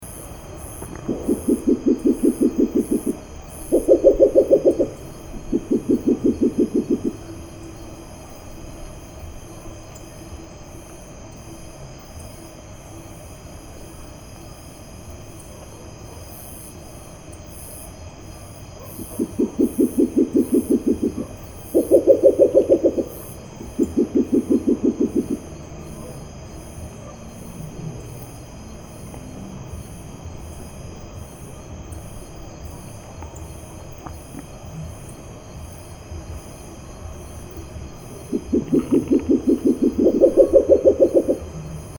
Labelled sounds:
Spectacled Owl (Pulsatrix perspicillata)
- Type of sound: song
- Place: Guaramiranga, Ceará, Brazil
- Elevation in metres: 800
- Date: 2016-04-28 18:30